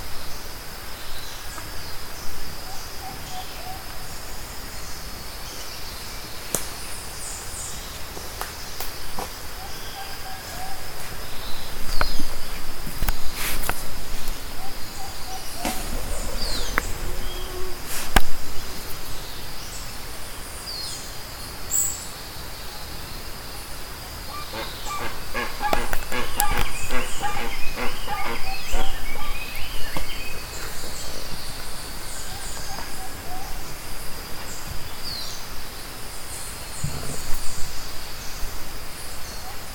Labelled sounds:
Crested Guan (Penelope purpurascens)
- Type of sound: call